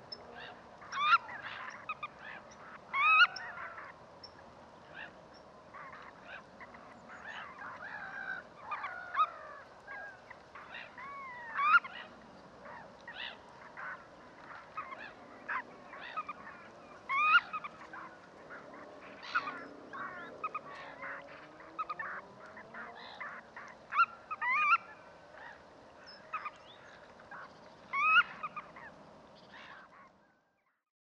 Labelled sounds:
Black-tailed Godwit (Limosa limosa)
- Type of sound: call